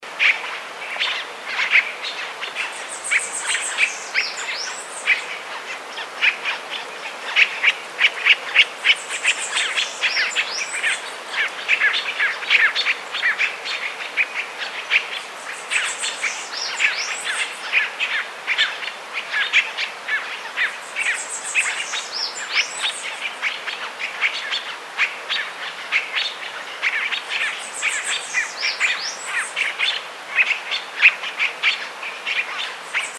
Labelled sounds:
Scarlet-throated Tanager (Compsothraupis loricata)
- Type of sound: call
- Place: 5km south of Palmeiras, BA, Brazil
- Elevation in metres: 800
- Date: 2007-09-19 09:08
- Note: Calls from a large flock